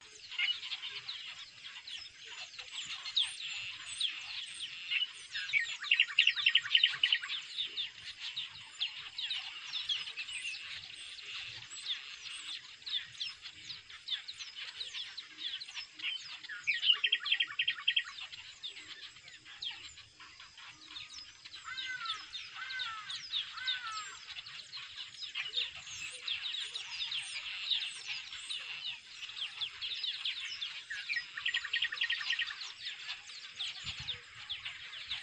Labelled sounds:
Lesser Swamp Warbler (Acrocephalus gracilirostris)
- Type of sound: call, song
- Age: adult
- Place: Mandegee farm, oloitoktok, Kenya
- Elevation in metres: 1500
- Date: 2021-01-16 16:24
- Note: birds in reeds